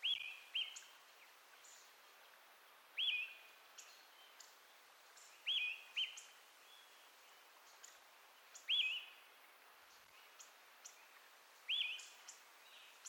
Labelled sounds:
Olive-sided Flycatcher (Contopus cooperi)
- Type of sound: song